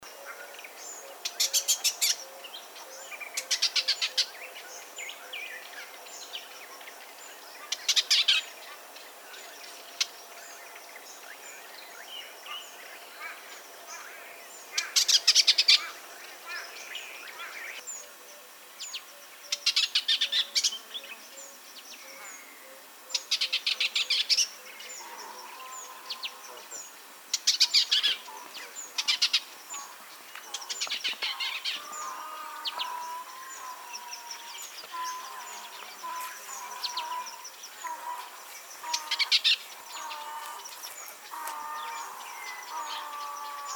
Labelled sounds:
Upcher's Warbler (Hippolais languida)
- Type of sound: song
- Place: Sagala Lodge, Tsavo West, Kenya
- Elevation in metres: 600
- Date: 2018-12-08 07:12